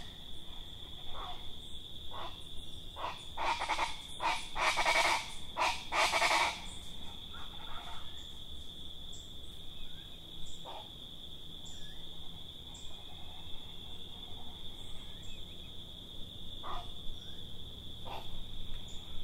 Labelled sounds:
Colombian Chachalaca (Ortalis columbiana)
- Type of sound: song